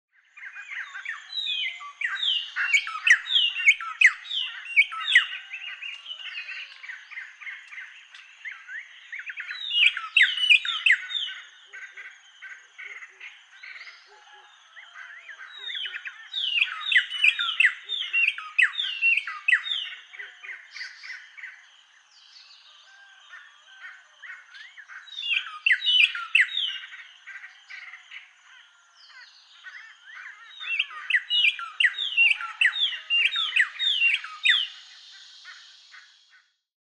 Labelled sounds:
White-browed Robin-Chat (Cossypha heuglini)